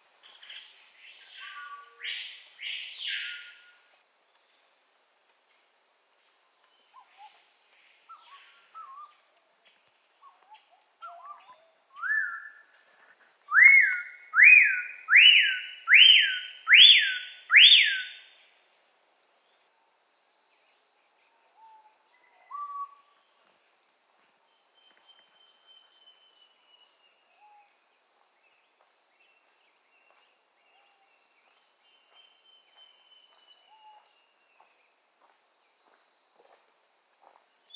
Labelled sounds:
Screaming Piha (Lipaugus vociferans)